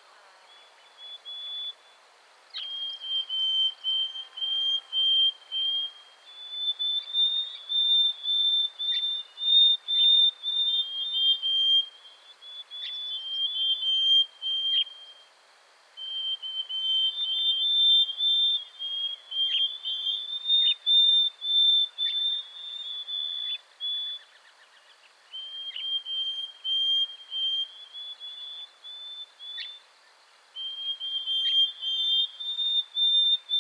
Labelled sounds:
Pied Honeyeater (Certhionyx variegatus)
- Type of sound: song